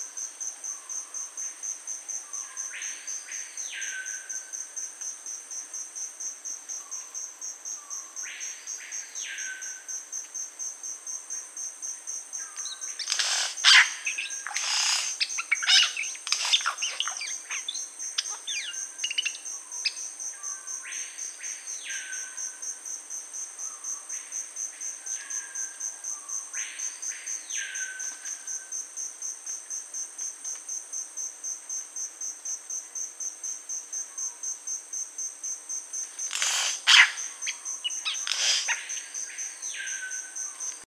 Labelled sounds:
Yellow-rumped Cacique (Cacicus cela)